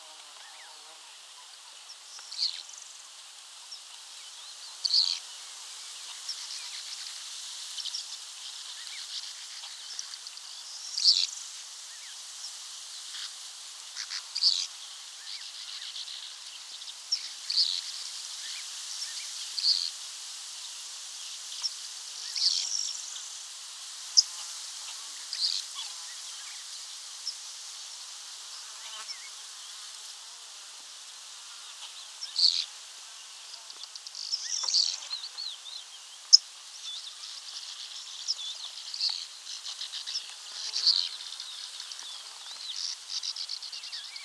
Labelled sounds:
Corn Bunting (Emberiza calandra)
- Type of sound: call, "ti-kriek" call, "tslip" call
- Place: Aljarafe (near Isla Mayor), Sevilla, Andalucía, Spain
- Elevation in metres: 0
- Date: 2018-05-07 09:00